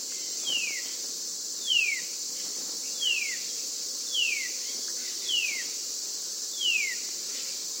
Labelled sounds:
White-naped Monarch (Carterornis pileatus)
- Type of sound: song
- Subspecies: pileatus
- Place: Foli, Halmahera, Indonesia
- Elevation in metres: 120
- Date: 2017-07-07 11:30